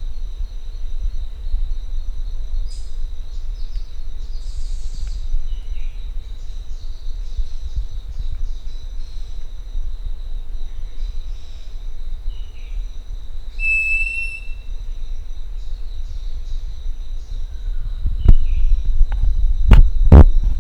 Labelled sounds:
Brown-winged Schiffornis (Schiffornis turdina)
- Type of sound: call